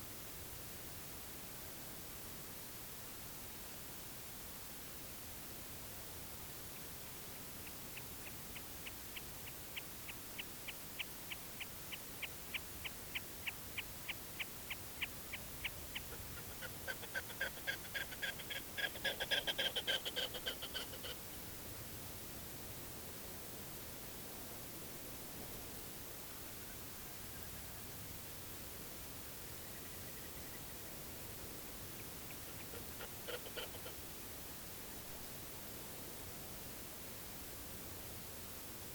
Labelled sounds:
Magellanic Snipe (Gallinago magellanica)